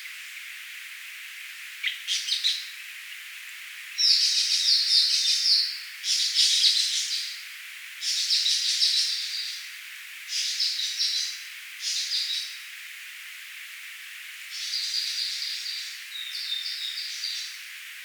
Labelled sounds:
Common Square-tailed Drongo (Dicrurus ludwigii)
- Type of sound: call